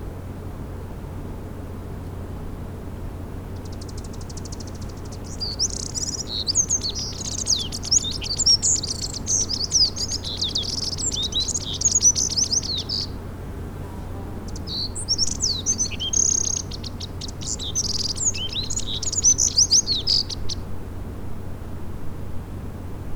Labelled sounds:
Grass Wren (Cistothorus platensis)
- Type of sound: song